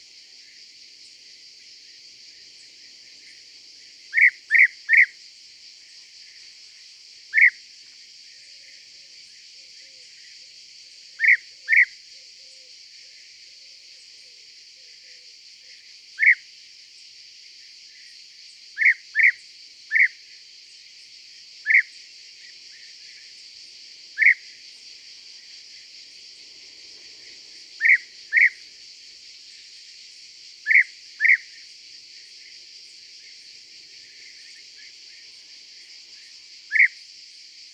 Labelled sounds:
European Bee-eater (Merops apiaster)